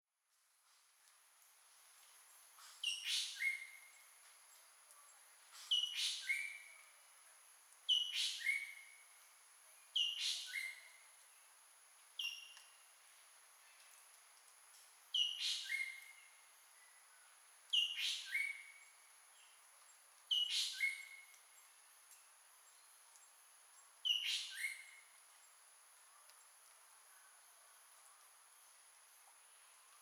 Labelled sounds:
Crow-billed Drongo (Dicrurus annectens)
- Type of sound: subsong
- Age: adult
- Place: BirdLife International (Asia) Office, Singapore
- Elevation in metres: 10
- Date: 2022-12-02 18:00